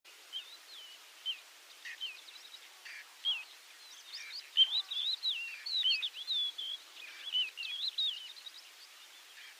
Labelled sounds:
Little Ringed Plover (Charadrius dubius)
- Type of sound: flight call
- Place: brazo del este, sevilla, andalucía, Spain
- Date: 2016-05-20
- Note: El brazo del este es un complejo mosaico de campos de arroz, canales de irrigación de éstos y valdíos. Los canales de riego acaban llenándose de diferentes tipos de vegetación de humedal y congregan mucha vida. En concreto este audio está realizado en una extensión valdía